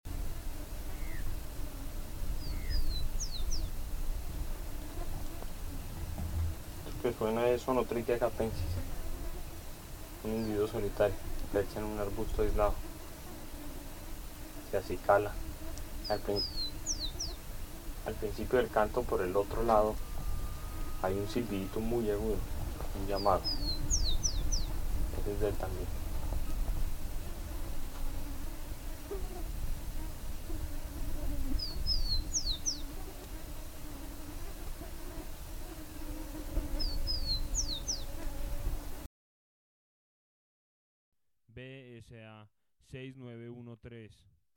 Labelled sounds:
Rufous-collared Sparrow (Zonotrichia capensis)
- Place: PNN Chiribiquete, sararamano, Colombia
- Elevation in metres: 350
- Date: 2000-01-04